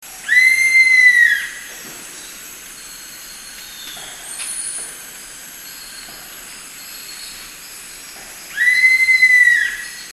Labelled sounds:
Plumbeous Hawk (Cryptoleucopteryx plumbea)
- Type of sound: call
- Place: Cerro Azul (Birder's View), Panama
- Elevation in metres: 800
- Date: 2004-07-15 11:30
- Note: Responded to Playback